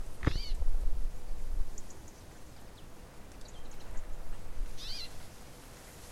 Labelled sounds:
Brambling (Fringilla montifringilla)
- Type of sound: call
- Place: Inishbofin, County Galway, Ireland
- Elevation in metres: 20
- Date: 2014-10-14 12:00